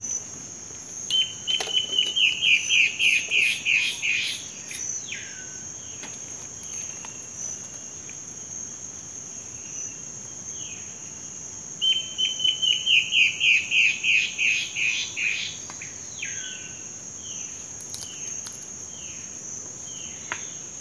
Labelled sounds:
Imeri Warbling Antbird (Hypocnemis flavescens)
- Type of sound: song
- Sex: male
- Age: adult
- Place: Finca El Mirador, Vereda La Esperanza, La Macarena, Meta, Colombia
- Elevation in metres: 260
- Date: 2022-10-13 06:30